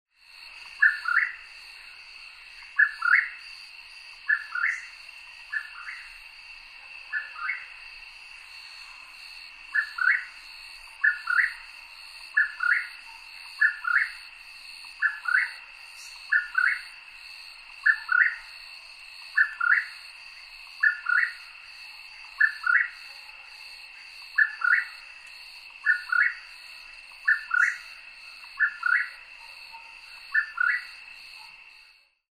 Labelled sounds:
Mexican Whip-poor-will (Antrostomus arizonae)
- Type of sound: song
- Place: Rey Tepepul, Sololá, Guatemala
- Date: 2024-02-12 05:00